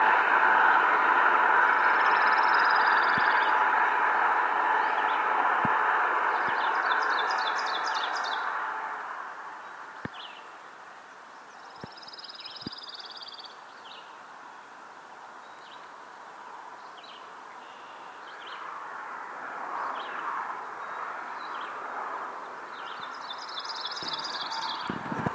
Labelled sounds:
Pine Warbler (Setophaga pinus)
- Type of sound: song
- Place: Addington Highlands (near Flinton), Lennox and Addington County, Ontario, Canada
- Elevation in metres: 220
- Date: 2015-07-03 06:30
- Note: Pine Warbler singing from White Pine adjacent to roadside in area of swamps and pine barrens. Think I saw the bird as it started singing from other side of road but not sure